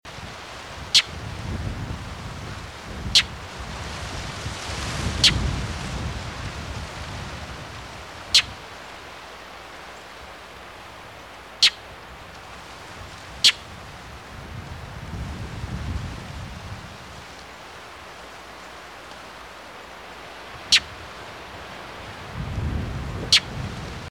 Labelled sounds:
Northern Mockingbird (Mimus polyglottos)
- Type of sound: call, chak call
- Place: Oscar Scherer State Park, Osprey, FL, United States
- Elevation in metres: 3
- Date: 2008-01-16